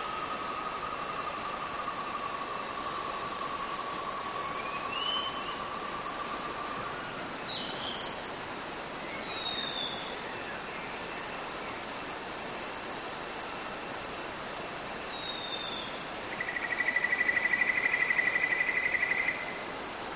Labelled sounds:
Eyebrowed Wren-Babbler (Napothera epilepidota)
- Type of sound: call